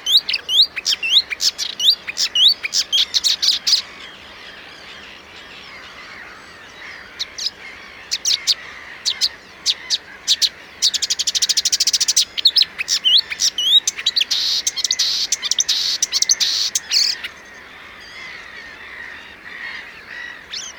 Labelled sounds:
Marsh Warbler (Acrocephalus palustris)
- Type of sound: song